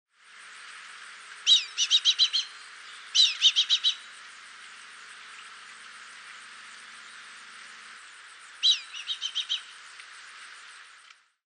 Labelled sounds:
Yellow-billed Kite (Milvus aegyptius)
- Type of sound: call
- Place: Serrekunda, Kanifing Municipal Council, Banjul, Gambia
- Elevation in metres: 0
- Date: 2018-06-25 10:30
- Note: Alternative call